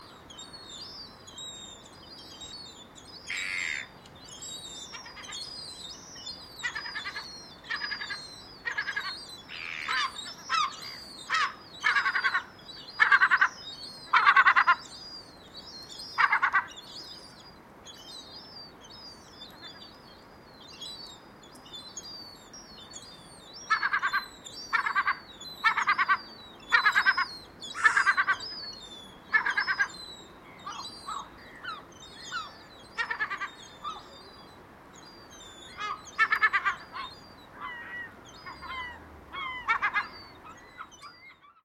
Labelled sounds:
European Herring Gull (Larus argentatus)
- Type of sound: flight call
- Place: Barneville-Carteret, Manche, Normandie, France
- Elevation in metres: 0
- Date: 2019-08-12 11:00